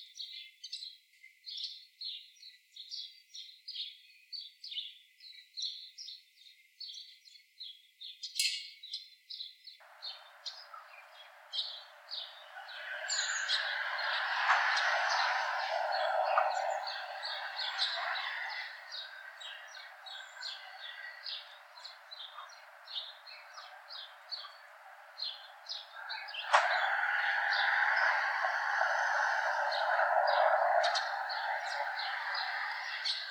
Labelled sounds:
Eurasian Tree Sparrow (Passer montanus)
- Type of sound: song